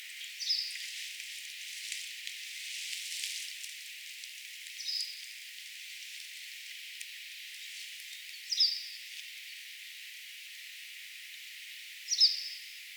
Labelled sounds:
White Wagtail (Motacilla alba)
- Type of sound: call
- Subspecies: baicalensis
- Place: Baikal Ringing Station, Tankhoy, Irkutsk, Russian Federation
- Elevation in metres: 440
- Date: 2018-05-29 16:21